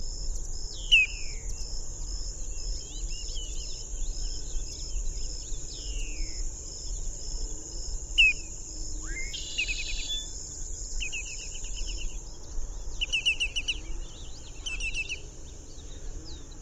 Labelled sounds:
Lesser Yellowlegs (Tringa flavipes)
- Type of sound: call
- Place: Minatitlan, refineria de SAnta Alejandrina, Veracruz, Mexico
- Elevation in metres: 40
- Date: 2015-07-27 07:30
- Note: on the floor first and flight